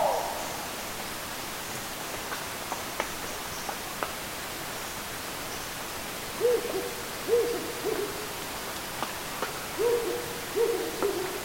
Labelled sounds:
African Wood Owl (Strix woodfordii)
- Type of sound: call